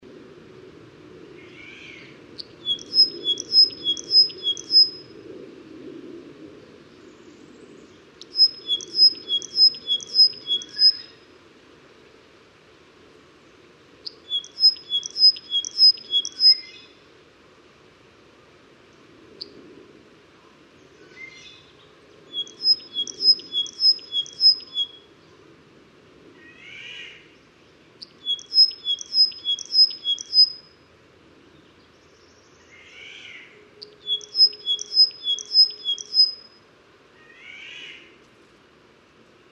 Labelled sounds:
Forest Wagtail (Dendronanthus indicus)
- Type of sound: song
- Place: Huairou Reservoir, Beijing, China
- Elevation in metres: 60
- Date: 2015-05-21 05:30